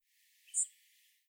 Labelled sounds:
Lincoln's Sparrow (Melospiza lincolnii)
- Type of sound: call
- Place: Tony Grove Lake, UT, United States
- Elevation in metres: 2470
- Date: 2011-09-18 08:00